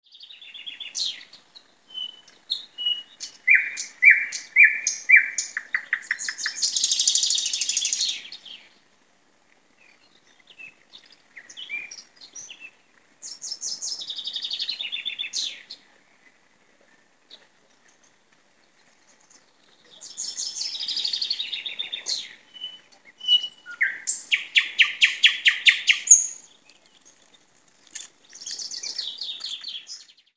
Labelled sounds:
Thrush Nightingale (Luscinia luscinia)
- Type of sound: song
- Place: Heikkilä, Kirkkonummi, Uusimaa, Finland
- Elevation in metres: 30
- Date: 2014-05-24 11:26